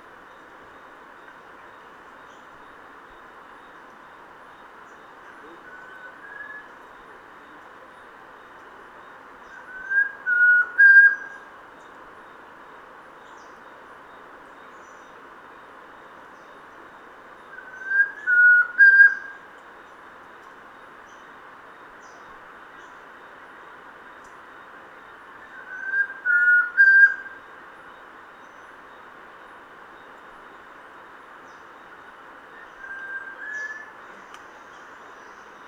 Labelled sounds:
Chestnut-crowned Antpitta (Grallaria ruficapilla)
- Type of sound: song